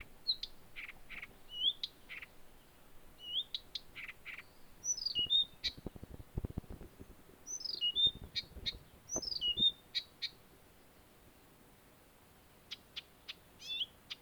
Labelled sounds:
Blyth's Reed Warbler (Acrocephalus dumetorum)
- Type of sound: song
- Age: adult
- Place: Bashkino, Alexandrovsky District, Vladimirskaya oblast', Russian Federation
- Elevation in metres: 190
- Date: 2011-06-09 07:10